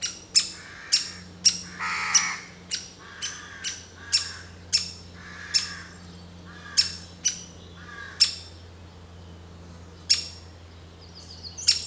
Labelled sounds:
Great Spotted Woodpecker (Dendrocopos major)